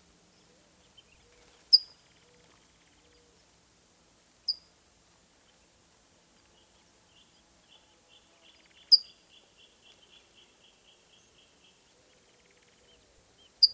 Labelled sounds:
California Towhee (Melozone crissalis)
- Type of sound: call